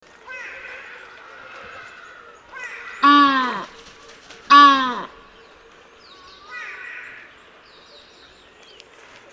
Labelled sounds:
Egyptian Goose (Alopochen aegyptiaca)
- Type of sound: call
- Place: Simbo Resort, Lake Langano, Ethiopia
- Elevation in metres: 1600
- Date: 2014-12-28 17:00